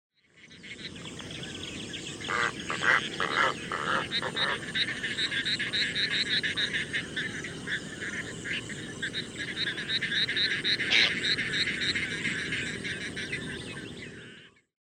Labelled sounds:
Purple Heron (Ardea purpurea)
- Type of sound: call
- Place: Bundala Ramsar Wetland, Sri Lanka
- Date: 2016-03-27 6:00